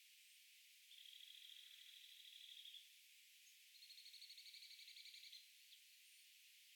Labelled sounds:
Black-necked Woodpecker (Colaptes atricollis)
- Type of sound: call
- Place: Las Flores, José Gálvez, Celendín, Cajamarca, Peru
- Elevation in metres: 3130
- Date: 2019-07-21 07:10
- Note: Thesis: Diversity of avifauna of the Humid Montane Scrub of Las Flores, José Gálvez, Celendín, Cajamarca, Peru. Las Flores community, Humid Montane Scrub, Dry season, Clear, seen, naturally vocalized